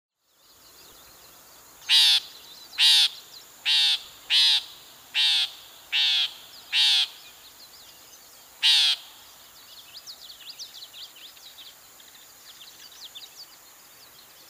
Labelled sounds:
Loggerhead Shrike (Lanius ludovicianus)
- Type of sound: call
- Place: McDonald Rd, Niland, Imperial County, California, United States
- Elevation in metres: -70
- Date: 2020-07-09 06:10
- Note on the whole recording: perched high on wire